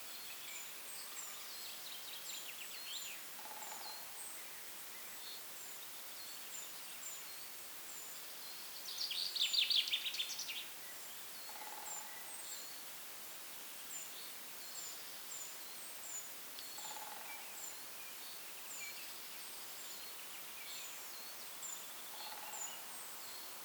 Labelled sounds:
Eurasian Treecreeper (Certhia familiaris)